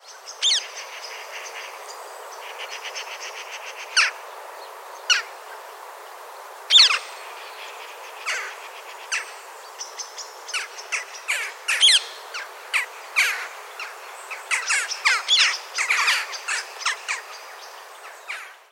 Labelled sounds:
Rose-ringed Parakeet (Psittacula krameri)
- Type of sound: call
- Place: Eriskircher Ried Friedrichshafen, Germany
- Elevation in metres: 400
- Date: 2014-10-19 11:30
- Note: in a migrating group of 25 Corvus monedula